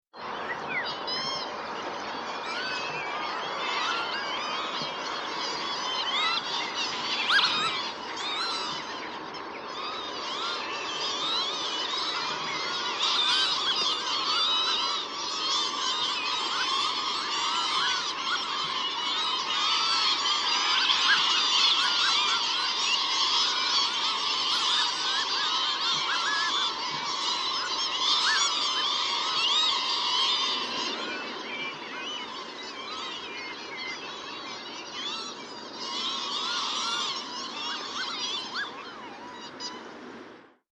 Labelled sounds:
Northern Lapwing (Vanellus vanellus)